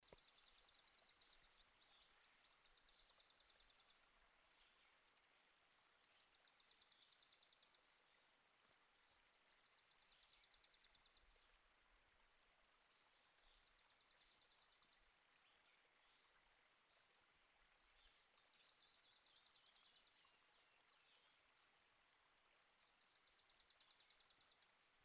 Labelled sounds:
Rufous-capped Warbler (Basileuterus rufifrons)
- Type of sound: call, song
- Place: Hunter Canyon, Cochise County, Arizona, United States
- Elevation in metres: 1900
- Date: 2017-09-11 08:00